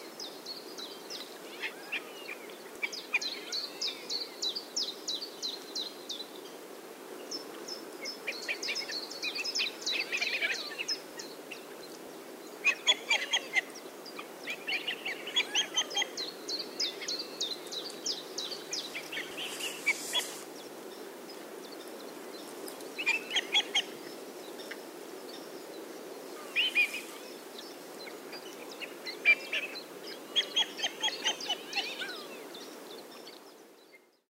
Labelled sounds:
Common Pochard (Aythya ferina)
- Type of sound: Courtship calls